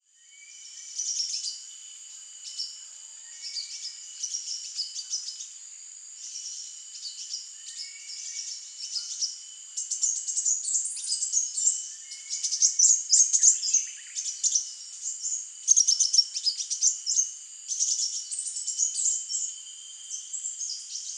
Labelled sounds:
Crimson Sunbird (Aethopyga siparaja)
- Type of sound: call
- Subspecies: siparaja
- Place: MacRitchie Forest, Singapore
- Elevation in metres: 50
- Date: 2021-03-16 09:30